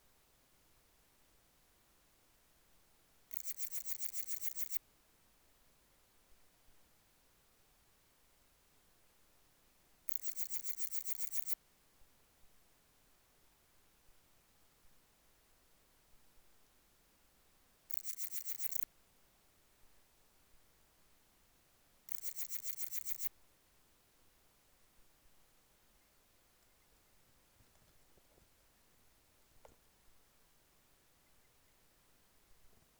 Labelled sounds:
Akarnanika Greek Bush-cricket (Parnassiana nigromarginata)